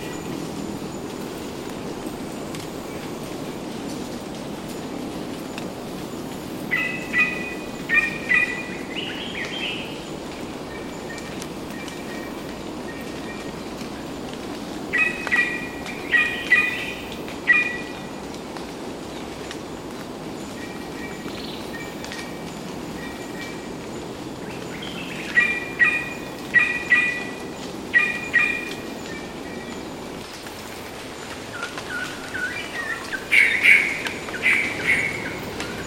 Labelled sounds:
Greater Racket-tailed Drongo (Dicrurus paradiseus)
- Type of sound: call